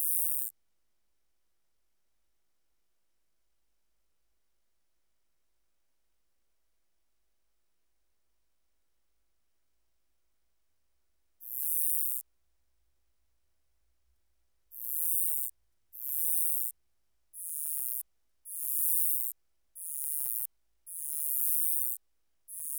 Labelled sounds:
Rough Saddle Bush-cricket (Uromenus rugosicollis)
- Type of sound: calling song